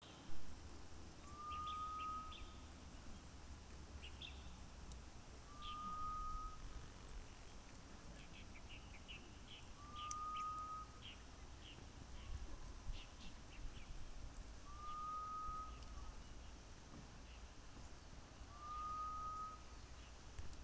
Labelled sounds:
White-necklaced Partridge (Arborophila gingica)
- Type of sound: call
- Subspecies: gingica
- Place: Fuzhou National Forest Park (near Fuzhou), Fujian, China
- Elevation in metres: 80
- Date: 2023-01-19 09:47